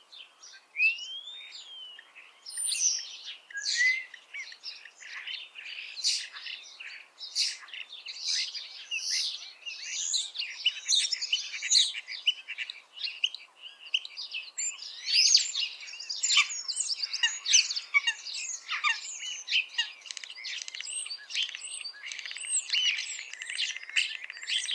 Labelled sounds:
Common Starling (Sturnus vulgaris)